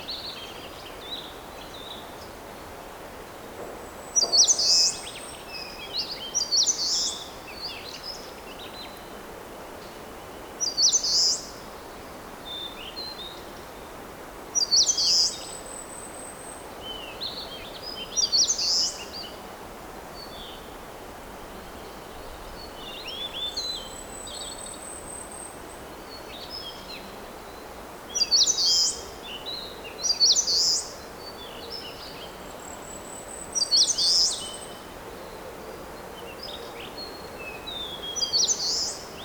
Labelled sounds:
Eastern Crowned Warbler (Phylloscopus coronatus)
- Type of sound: call